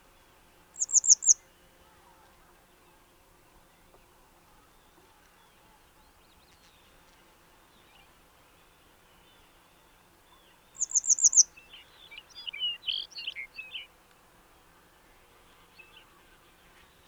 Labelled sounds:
Eastern Yellow Wagtail (Motacilla tschutschensis)